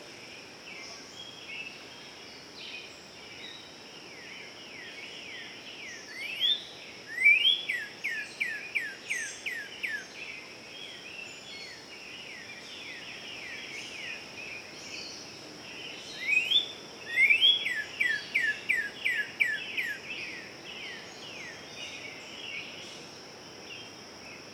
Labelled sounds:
Northern Cardinal (Cardinalis cardinalis)
- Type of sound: song